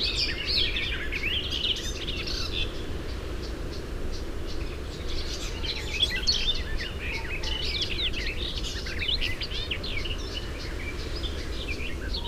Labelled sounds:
Garden Warbler (Sylvia borin)
- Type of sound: subsong